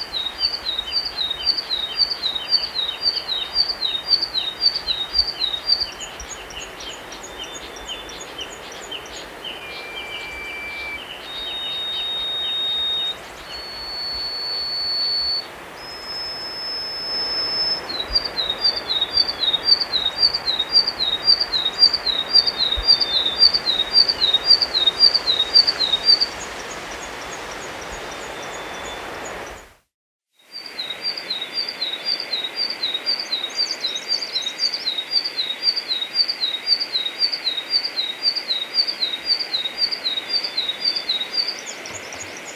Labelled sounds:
Hume's Bush Warbler (Horornis brunnescens)